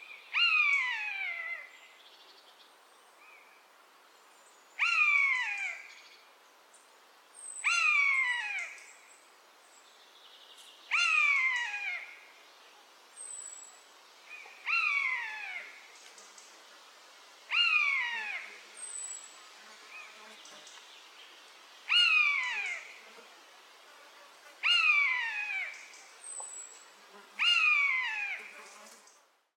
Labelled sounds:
Common Buzzard (Buteo buteo)
- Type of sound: alarm call